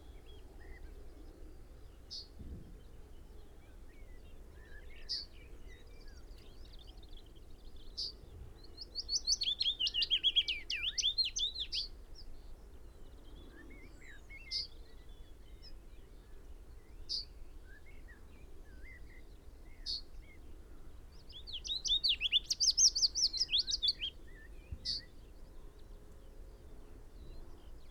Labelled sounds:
Willow Warbler (Phylloscopus trochilus)